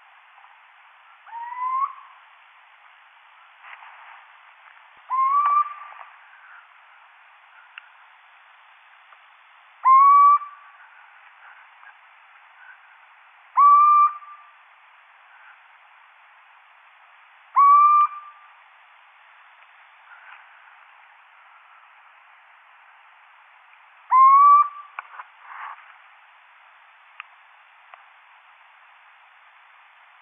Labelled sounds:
Little Owl (Athene noctua)
- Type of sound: call